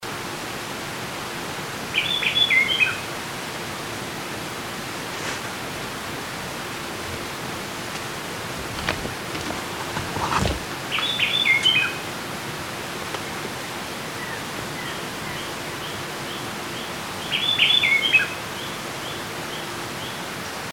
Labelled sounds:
Bar-winged Wood Wren (Henicorhina leucoptera)
- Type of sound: song
- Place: Zamora-Chinchipe: Filo de Chumbiriatza, tepui 4.5 km SW Las Orchideas, above "Cabañas Yankuam", Nangaritza Valley, Ecuador
- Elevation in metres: 1550
- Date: 2007-04-08 09:00